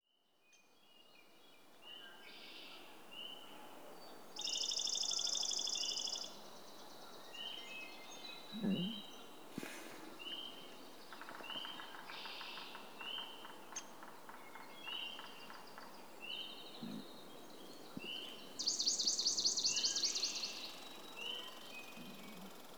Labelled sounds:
Swamp Sparrow (Melospiza georgiana)
- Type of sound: song
- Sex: male
- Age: adult
- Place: Buckskin Road Eastern Marsh, Canada
- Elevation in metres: 20
- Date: 2023-05-06 05:50
- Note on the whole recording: Normalized -3 dB SNR: 53dB (ISO/ITU) Quality A